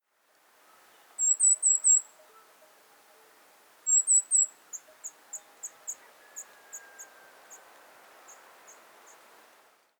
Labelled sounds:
Common Firecrest (Regulus ignicapilla)
- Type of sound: call, flight call
- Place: Mercantour National Park (near Breil-sur-Roya), Alpes-Maritimes, Provence-Alpes-Côte d'Azur, France
- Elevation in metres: 600
- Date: 2015-04-06 10:30
- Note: 2 call series followed by flight calls. High-pass filter (1500Hz, 6dB)